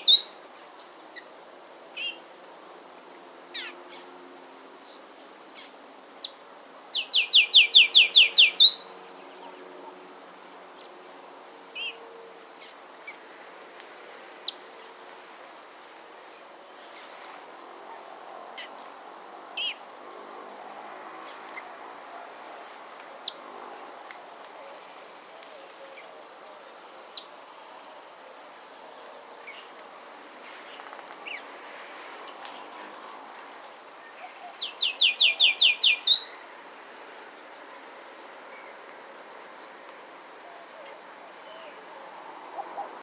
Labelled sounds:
Golden Vireo (Vireo hypochryseus)
- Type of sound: song